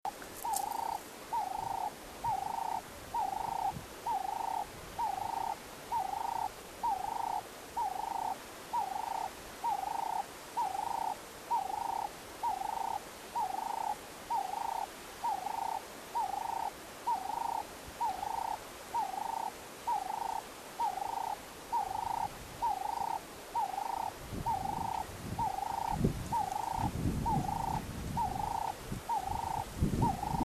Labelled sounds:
Ring-necked Dove (Streptopelia capicola)
- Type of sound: song
- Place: Hanna, Salamago Distict, S. Omo, Ethiopia
- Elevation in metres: 583
- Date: 2010-02-09